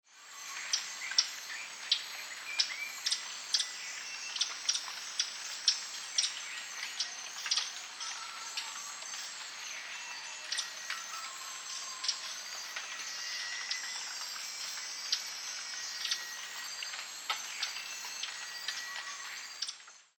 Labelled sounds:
Emperor Fairywren (Malurus cyanocephalus)
- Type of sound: call
- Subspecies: dohertyi
- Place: Frieda River Plains, East Sepik Province, Papua New Guinea
- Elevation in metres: 50
- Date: 2010-06-11 07:25